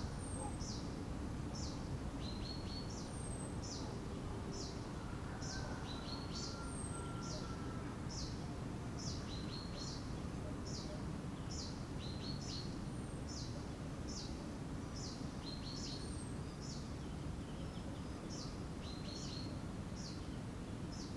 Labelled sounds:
Greenish Warbler (Phylloscopus trochiloides)
- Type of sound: call